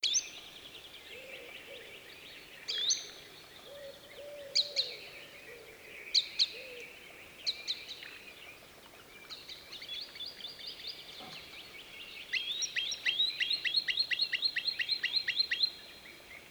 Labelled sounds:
Green Sandpiper (Tringa ochropus)
- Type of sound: call, flight call, nocturnal flight call
- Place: Nyköping Municipality, Södermanlands län, Sweden
- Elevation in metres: 30
- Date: 2021-04-11 09:36
- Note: Common Sandpiper like call